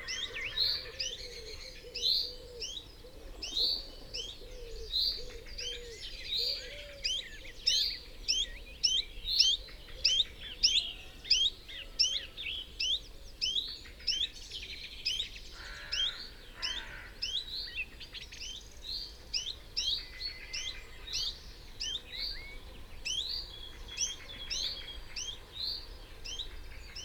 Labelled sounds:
Common Chiffchaff (Phylloscopus collybita)
- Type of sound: call